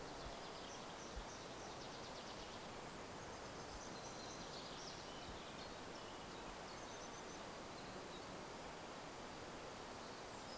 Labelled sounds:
Tree Pipit (Anthus trivialis)
- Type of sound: song